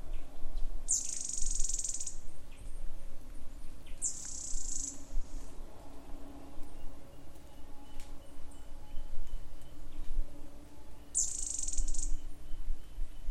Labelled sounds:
Cinnamon Flycatcher (Pyrrhomyias cinnamomeus)
- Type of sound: song